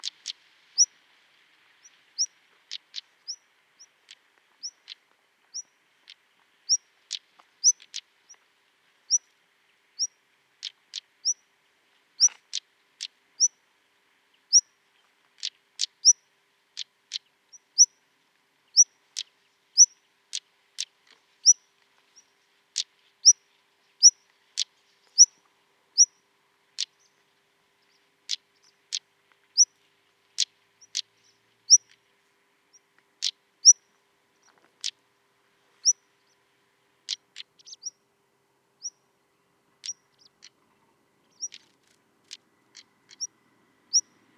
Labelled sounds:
European Stonechat (Saxicola rubicola)
- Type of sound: call
- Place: Les Bréviaires, Yvelines, Île-de-France, France
- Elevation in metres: 170
- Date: 2019-08-03 06:30